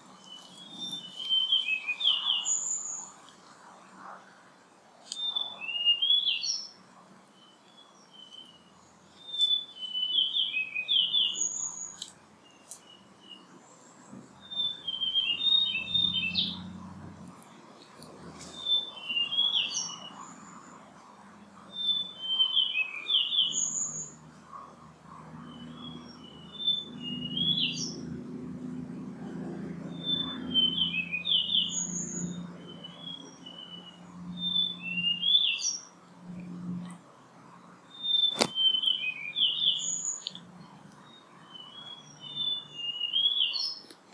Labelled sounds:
Brown Scrub Robin (Cercotrichas signata)
- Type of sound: song